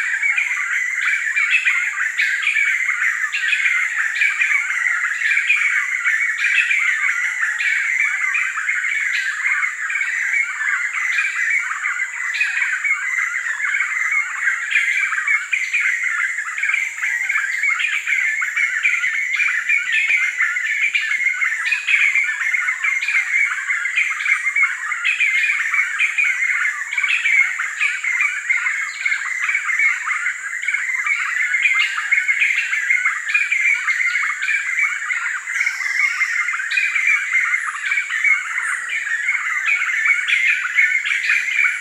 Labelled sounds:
Black-fronted Nunbird (Monasa nigrifrons)